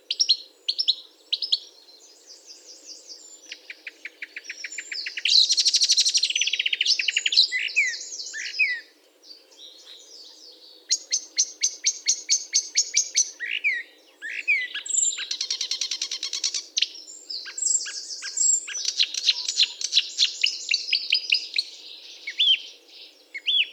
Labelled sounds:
Marsh Warbler (Acrocephalus palustris)
- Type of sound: song